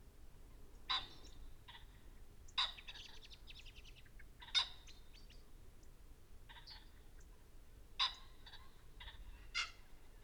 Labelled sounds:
Common Pheasant (Phasianus colchicus)
- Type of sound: call, flight call
- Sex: male
- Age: adult
- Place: Ryedale District, (near West Lutton), North Yorkshire, England, United Kingdom
- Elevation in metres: 100
- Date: 2020-11-28 08:35